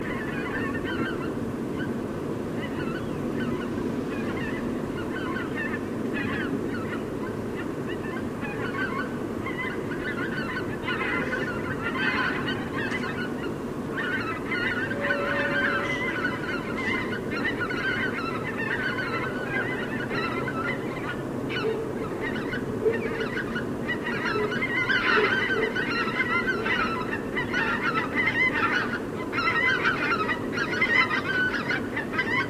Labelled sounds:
Greater White-fronted Goose (Anser albifrons)
- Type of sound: call, flight call
- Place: Driel, Overbetuwe, Gelderland, Netherlands
- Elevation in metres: 10
- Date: 2018-03-05 19:30